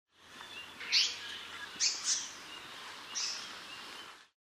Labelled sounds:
African Paradise Flycatcher (Terpsiphone viridis)
- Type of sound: call
- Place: Xumeni Forest, Kwazulu-Natal, South Africa
- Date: 2014-10-30 09:00